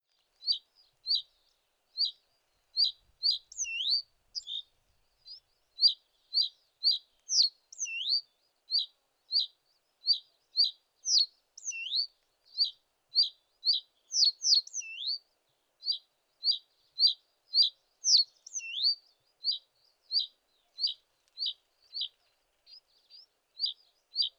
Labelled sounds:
Common Reed Bunting (Emberiza schoeniclus)
- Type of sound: song
- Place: Kvarkush Mountain, Russian Federation
- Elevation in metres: 900
- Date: 2018-07-05 02:00